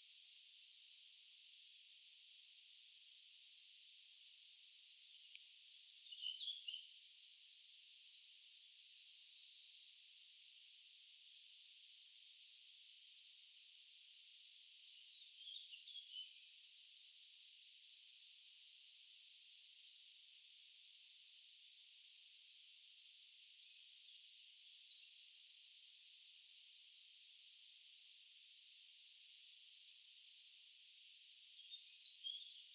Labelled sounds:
European Robin (Erithacus rubecula)
- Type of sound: call